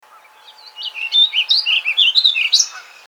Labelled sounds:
Warbling Vireo (Vireo gilvus)
- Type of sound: song
- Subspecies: gilvus
- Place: Walden Ponds, Boulder County, Colorado, United States
- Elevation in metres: 1600
- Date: 2014-05-17 06:54
- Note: One of three Eastern Warbling-Vireos in the general area. This one and another were in close proximity to one another; perhaps the other bird (which was silent) was its mate? The third bird was about 1,000 feet away, singing